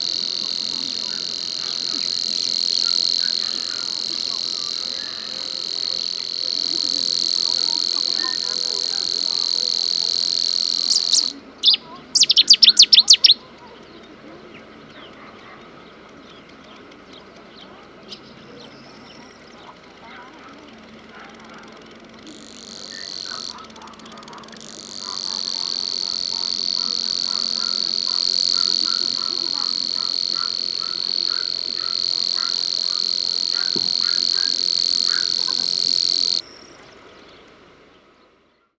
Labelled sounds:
Savi's Warbler (Locustella luscinioides)
- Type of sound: song